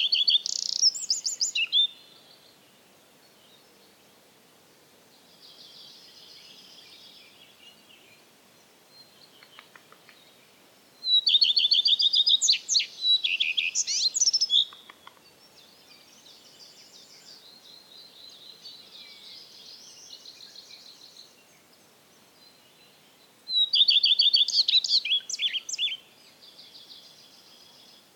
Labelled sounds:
Common Redstart (Phoenicurus phoenicurus)
- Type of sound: song